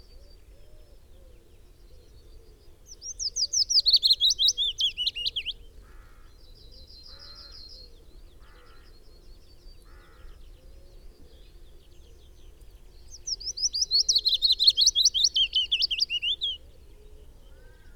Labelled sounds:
Willow Warbler (Phylloscopus trochilus)
- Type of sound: song